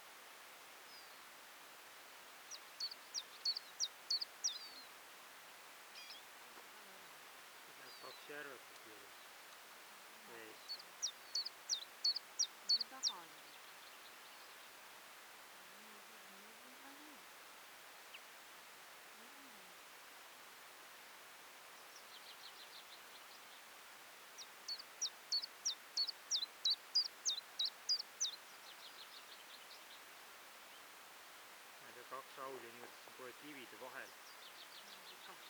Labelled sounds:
Common Chiffchaff (Phylloscopus collybita)
- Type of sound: song